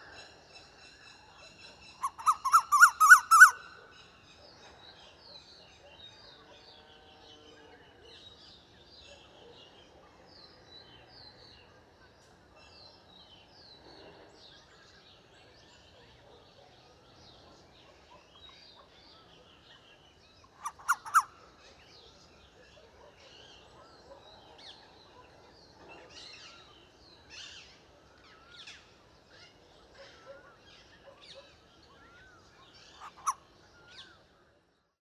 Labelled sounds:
Asian Koel (Eudynamys scolopaceus)
- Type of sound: song